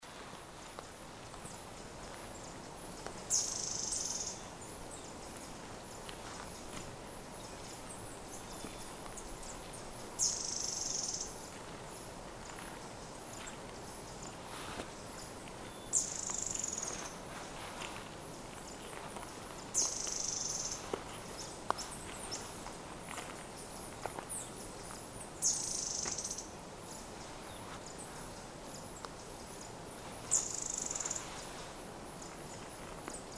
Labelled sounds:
Cinnamon Flycatcher (Pyrrhomyias cinnamomeus)
- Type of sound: song
- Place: Planada de las Diglossas, Colombia
- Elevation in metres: 2000
- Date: 2021-01-07 11:30